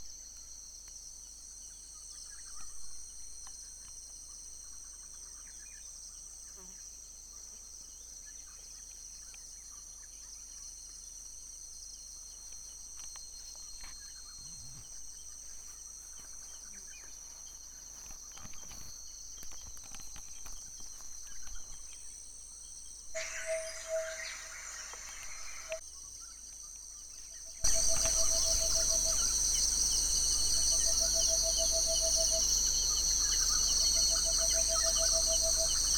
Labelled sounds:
Lowland Sooty Boubou (Laniarius leucorhynchus)
- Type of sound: duet
- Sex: male
- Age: adult
- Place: Ntokou, Park headquarters, Congo (Brazzaville)
- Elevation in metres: 320
- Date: 2023-06-19 06:30
- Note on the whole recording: No filtering, only volume increase. Pair in the bushes at the edge of farm field, bordering swamp forest. Cloudy morning